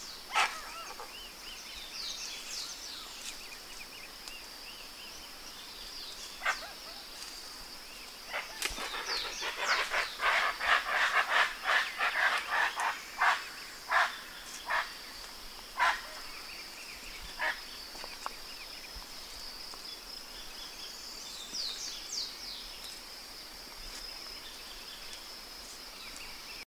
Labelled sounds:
Dusky-legged Guan (Penelope obscura)
- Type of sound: song